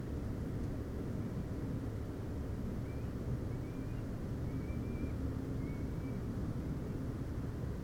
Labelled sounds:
Eurasian Stone-curlew (Burhinus oedicnemus)
- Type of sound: nocturnal flight call
- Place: Saint-Junien, Haute-Vienne, Nouvelle-Aquitaine, France
- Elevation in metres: 220
- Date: 2022-11-12 22:18